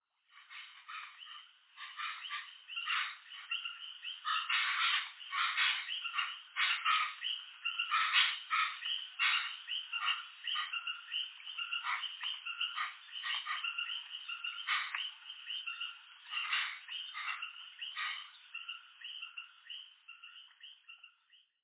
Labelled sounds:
Hoatzin (Opisthocomus hoazin)
- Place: Localidad Sacha Lodge--Kapok Tower, Shushufindi, Sucumbíos, Ecuador
- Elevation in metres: 240
- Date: 2021-09-24 06:00